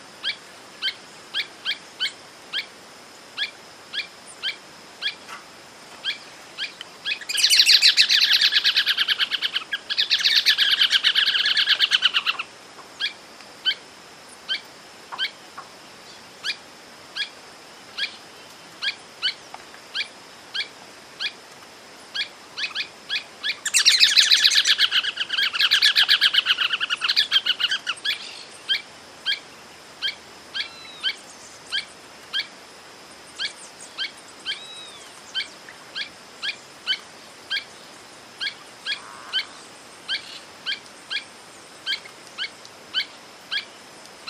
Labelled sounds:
Rusty-backed Spinetail (Cranioleuca vulpina)
- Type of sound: call, duet, song
- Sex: female, male
- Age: adult
- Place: Santa Rita do Novo Destino, Goiás, Chácara Jayrson, Brazil
- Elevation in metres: 500
- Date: 2022-06-16 8:37